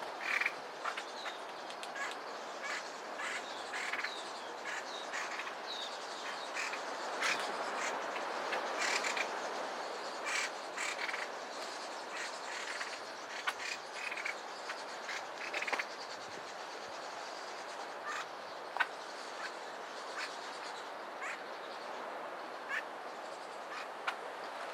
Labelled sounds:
Terrestrial Brownbul (Phyllastrephus terrestris)
- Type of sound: song